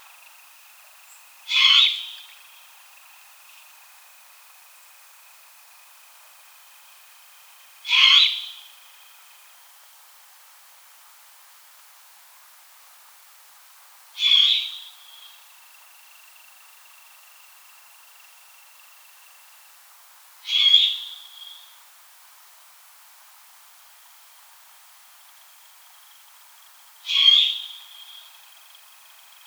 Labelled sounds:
Great Horned Owl (Bubo virginianus)
- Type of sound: begging call
- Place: Coal Banks Campground, Chouteau County, Montana, United States
- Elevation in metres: 750
- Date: 2023-09-09 18:02